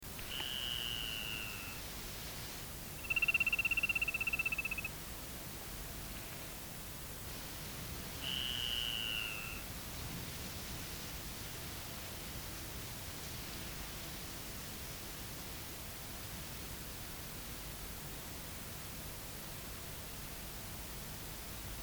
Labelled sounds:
Ocellated Crake (Micropygia schomburgkii)
- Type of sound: song
- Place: Parque Nacional Mbaracayu, Lagunita, Paraguay
- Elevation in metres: 220
- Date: 1995-09-15
- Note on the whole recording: Previously published on AVoCet as AV9195. Certainty: 100%. ID determined by: not specifically indicated; recordist normally sees birds recorded and indicates if any question; distinctive. GPS: Google Earth. two types